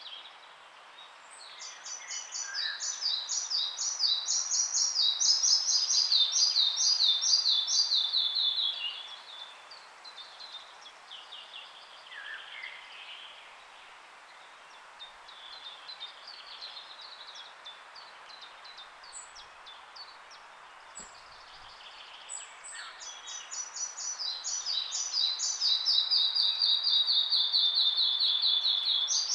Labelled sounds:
Red-breasted Flycatcher (Ficedula parva)